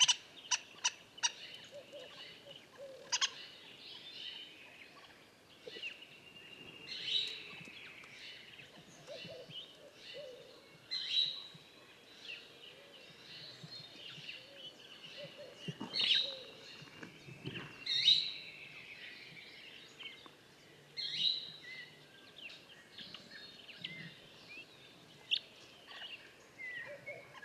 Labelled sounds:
Pale-billed Woodpecker (Campephilus guatemalensis)
- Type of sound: call